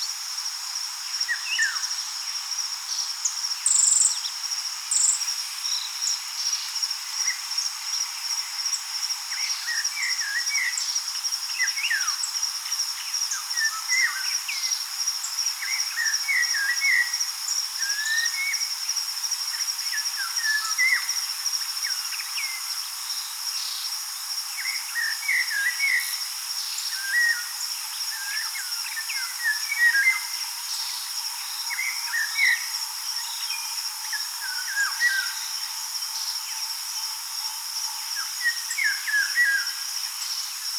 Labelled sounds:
Red-capped Robin-Chat (Cossypha natalensis)